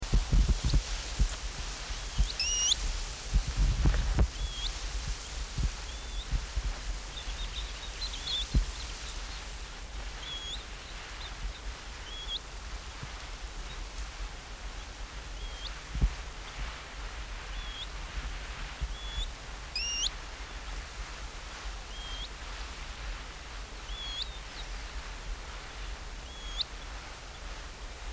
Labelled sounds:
Scribble-tailed Canastero (Asthenes maculicauda)
- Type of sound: call, song
- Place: Tucuman; El Infiernillo, Argentina
- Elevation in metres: 3200
- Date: 2003-02-12
- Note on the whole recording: Previously published on AVoCet as AV7914. Certainty: 100%. ID determined by: not specifically indicated; recordist normally sees birds recorded and indicates if any question; matches knowns. GPS: estimate from Google Earth. digitized from cassette